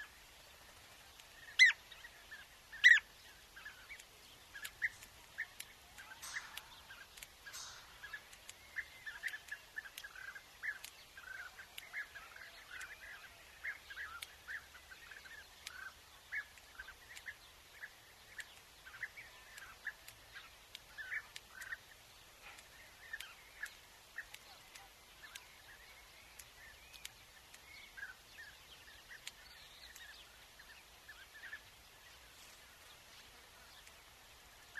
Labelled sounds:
European Bee-eater (Merops apiaster)